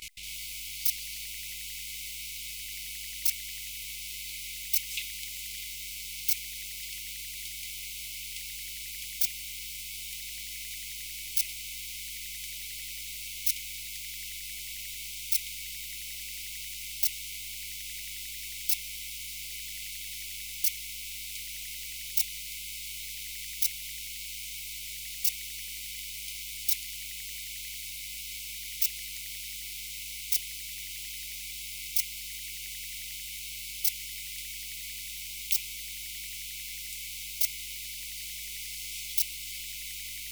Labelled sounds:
Maquis Bush-cricket (Rhacocleis silvestrii)
- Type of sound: calling song
- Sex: male
- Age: adult
- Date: 2005-08-22
- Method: studio recording
- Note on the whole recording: original filename: PTSI0501.wav, in großem Käfig 20x30x20 cm, 2 kHz Hochpass